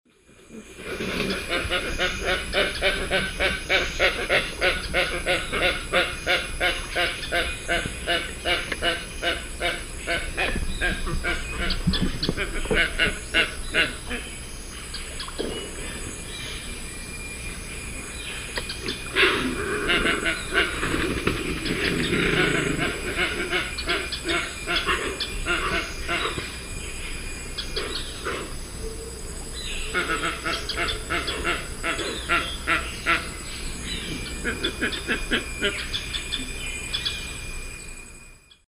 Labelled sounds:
Hoatzin (Opisthocomus hoazin)
- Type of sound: call
- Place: Sucumbíos: 'La Selva Jungle Lodge', n bank Río Napo, Ecuador
- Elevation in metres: 220